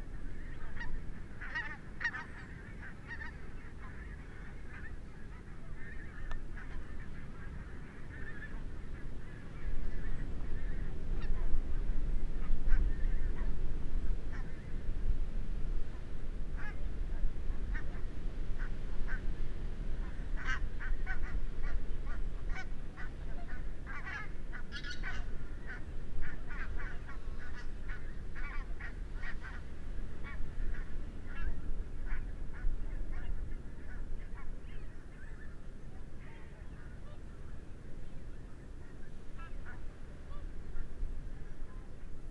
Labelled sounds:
Pink-footed Goose (Anser brachyrhynchus)